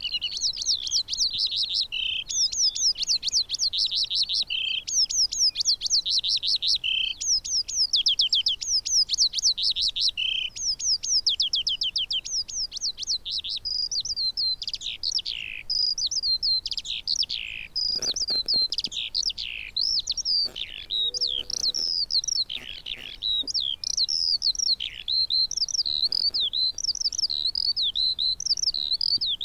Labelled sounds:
Eurasian Skylark (Alauda arvensis)
- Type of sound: song